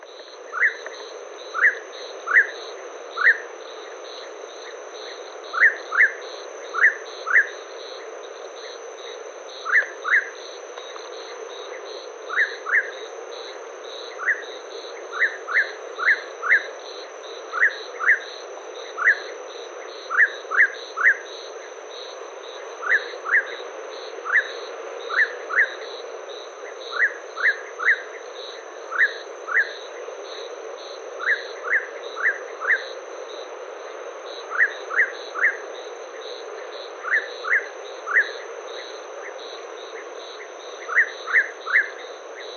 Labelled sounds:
Puerto Rican Nightjar (Antrostomus noctitherus)
- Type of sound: song
- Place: Yauco, Yauco, Puerto Rico
- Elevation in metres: 0
- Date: 2016-03-12 20:30